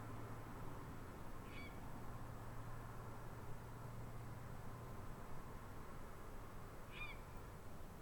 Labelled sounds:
Grey Heron (Ardea cinerea)
- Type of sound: flight call
- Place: Stiens, Leeuwarden, Friesland, Netherlands
- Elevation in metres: 0
- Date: 2021-10-06 21:49